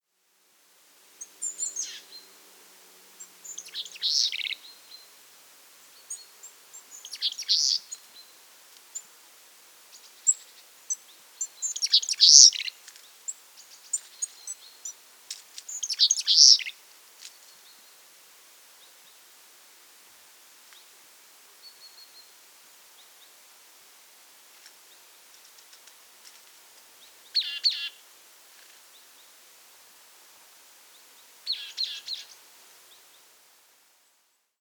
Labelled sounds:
Willow Tit (Poecile montanus)
- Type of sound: alarm call, call
- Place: Sør-Fron, Oppland, Norway
- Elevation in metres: 800
- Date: 2016-03-25 11:30